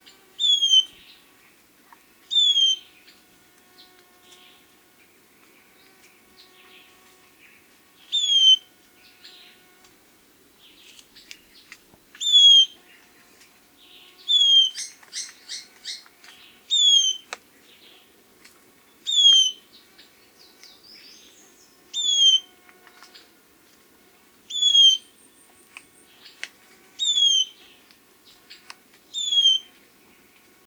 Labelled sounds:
Unicolored Antwren (Myrmotherula unicolor)
- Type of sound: call
- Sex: female
- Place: Joinville, Santa Catarina, Brazil
- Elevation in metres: 20
- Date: 2017-11-21 06:15